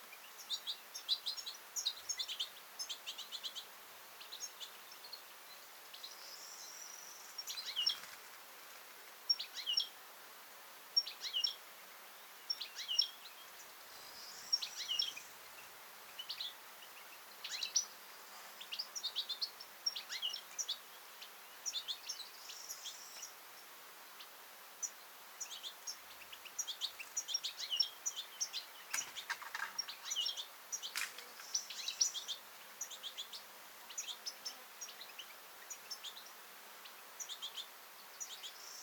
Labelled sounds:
European Goldfinch (Carduelis carduelis)